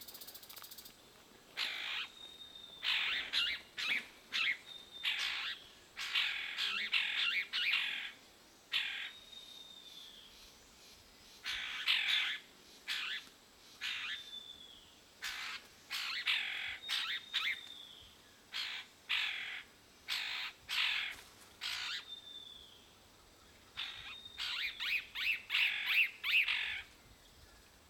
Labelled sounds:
Black-capped Donacobius (Donacobius atricapilla)
- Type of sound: call, subsong
- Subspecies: nigrodorsalis
- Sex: female, male
- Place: Extrema, Bolivia
- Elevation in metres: 260
- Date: 2021-10-16 10:27
- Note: The habitat: mainly bamboo and scrub, a few tall trees were left. There were 3 birds, I assume a family party